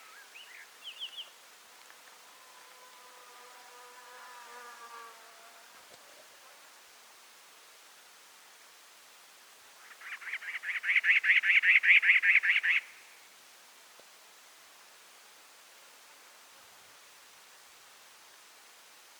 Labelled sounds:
Cactus Wren (Campylorhynchus brunneicapillus)